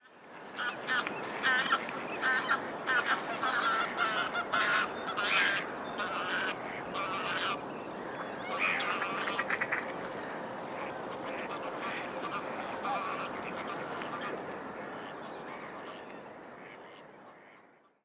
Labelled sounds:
Greylag Goose (Anser anser)
- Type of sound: call
- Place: Viikki-Vanhankaupunginlahti, Helsinki, Uusimaa, Finland
- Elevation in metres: 0
- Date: 2020-04-15 06:00